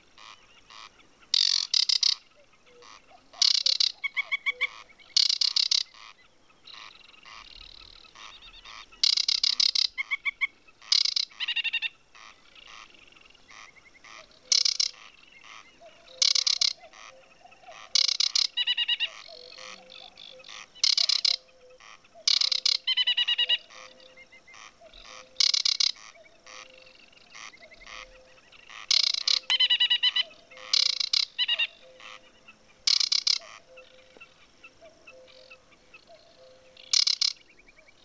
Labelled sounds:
Aquatic Warbler (Acrocephalus paludicola)
- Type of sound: song